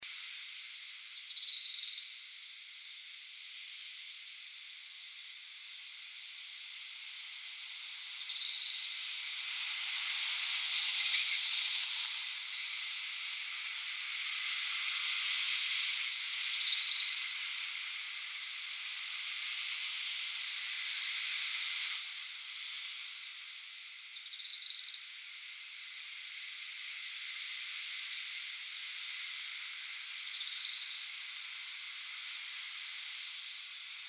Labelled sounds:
Tropical Kingbird (Tyrannus melancholicus)
- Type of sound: call
- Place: Hotel Mission los Angeles, Oaxaca City, Oaxaca, Mexico
- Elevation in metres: 1600
- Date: 2009-01-30 06:35